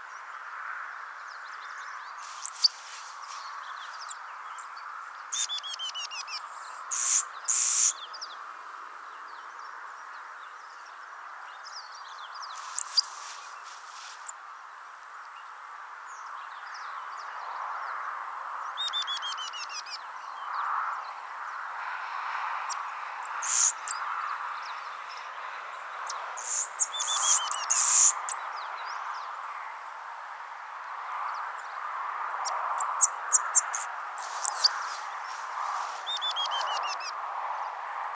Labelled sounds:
Yellow-mantled Widowbird (Euplectes macroura)
- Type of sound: song